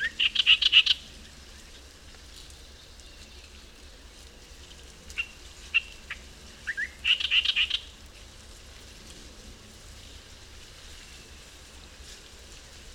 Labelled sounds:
Clamorous Reed Warbler (Acrocephalus stentoreus)
- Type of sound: song